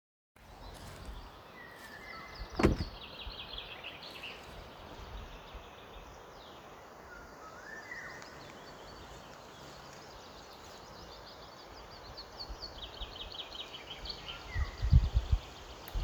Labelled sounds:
Eurasian Golden Oriole (Oriolus oriolus)
- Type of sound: song
- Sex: male
- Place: Sjöbo Municipality, Skåne län, Sweden
- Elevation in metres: 100
- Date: 2019-06-09 12:00